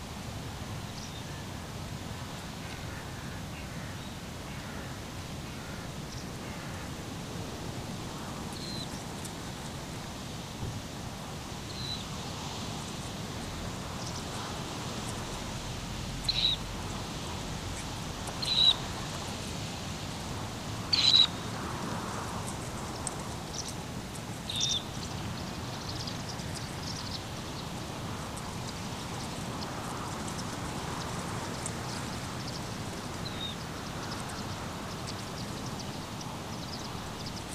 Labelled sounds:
Dunlin (Calidris alpina)
- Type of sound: nocturnal flight call